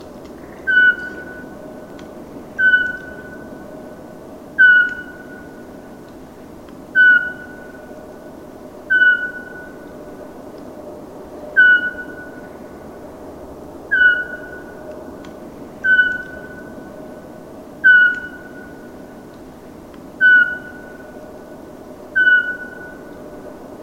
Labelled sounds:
Eurasian Pygmy Owl (Glaucidium passerinum)
- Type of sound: song
- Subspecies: passerinum
- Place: hesselholt skov . Skørping . jutland, Denmark
- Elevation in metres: 80
- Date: 2018-02-14 06:45